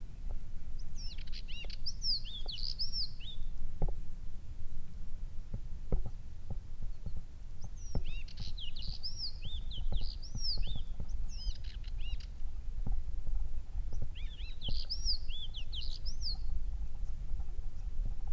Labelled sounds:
European Stonechat (Saxicola rubicola)
- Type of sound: song
- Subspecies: hibernans
- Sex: male
- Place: Ponta da Erva, Vila Franca de Xira, Vila Franca de Xira, Lisboa, Portugal
- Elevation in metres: 0
- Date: 2020-02-15 10:00